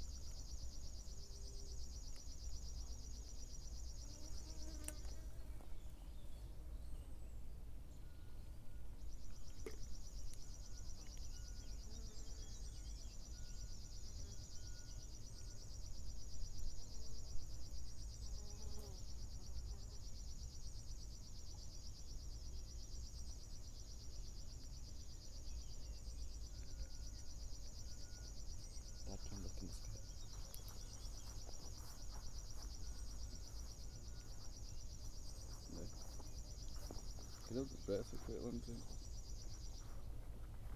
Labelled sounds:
River Warbler (Locustella fluviatilis)
- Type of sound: song